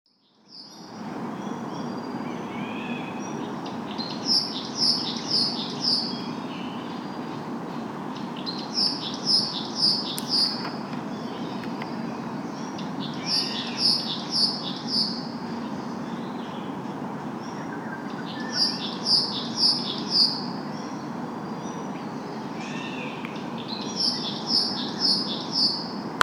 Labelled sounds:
Forest Wagtail (Dendronanthus indicus)
- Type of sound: song
- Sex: male
- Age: adult
- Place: He Fei Shi, Anhui, China
- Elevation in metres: 100
- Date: 2022-06-01 07:00